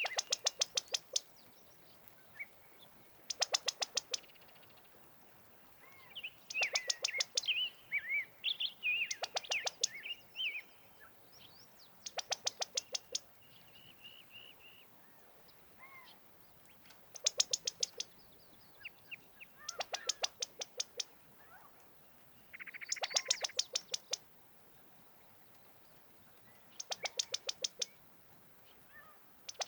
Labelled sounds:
California Quail (Callipepla californica)